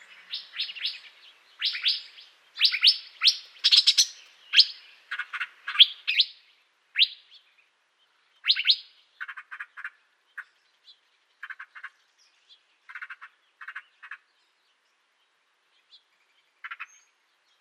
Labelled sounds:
Curve-billed Thrasher (Toxostoma curvirostre)